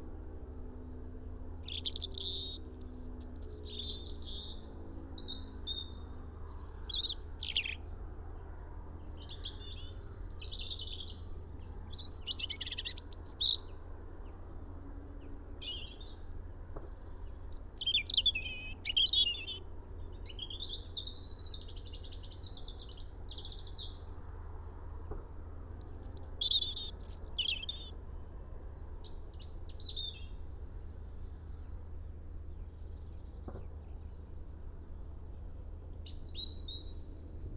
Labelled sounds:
European Robin (Erithacus rubecula)
- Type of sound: song